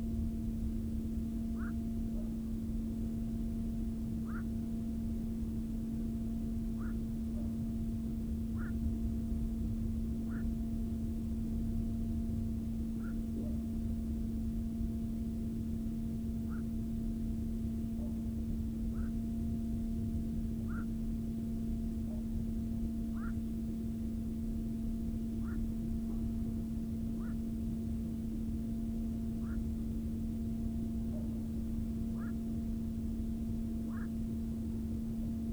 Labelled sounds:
Black-crowned Night Heron (Nycticorax nycticorax)
- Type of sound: nocturnal flight call